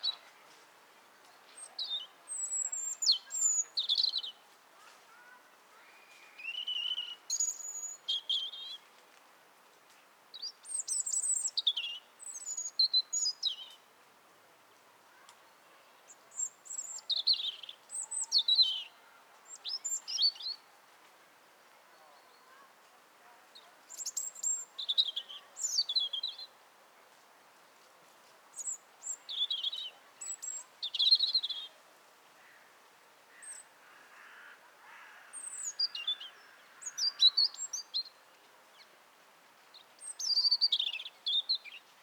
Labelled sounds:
European Robin (Erithacus rubecula)
- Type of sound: song